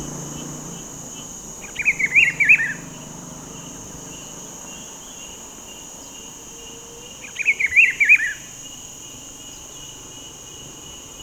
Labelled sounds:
Rufous-browed Peppershrike (Cyclarhis gujanensis)
- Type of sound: song
- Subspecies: contrerasi
- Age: adult
- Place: Quebrada Upaquihua (Tarapoto) San Martin, Peru
- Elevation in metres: 420
- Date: 2022-11-08 06:30